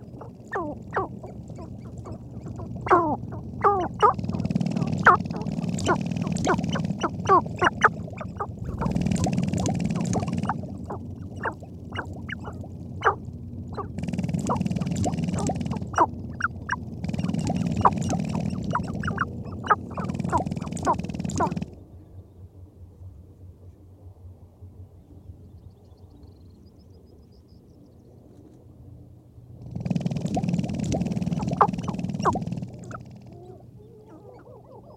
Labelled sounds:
Sharp-tailed Grouse (Tympanuchus phasianellus)
- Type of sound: song